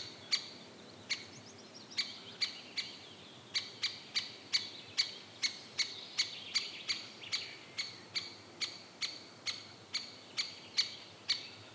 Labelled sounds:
Great Spotted Woodpecker (Dendrocopos major)
- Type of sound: call